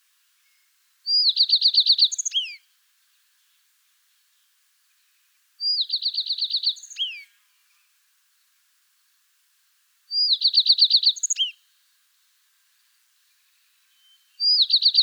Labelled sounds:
Yellow-eyed Junco (Junco phaeonotus)
- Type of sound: song